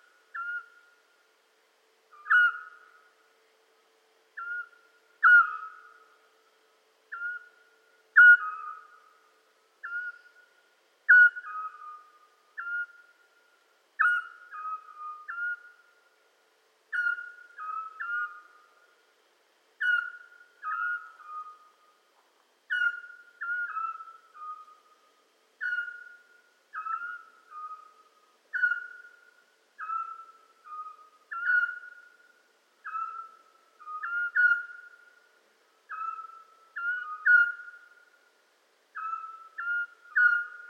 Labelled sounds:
Eurasian Scops Owl (Otus scops)
- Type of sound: call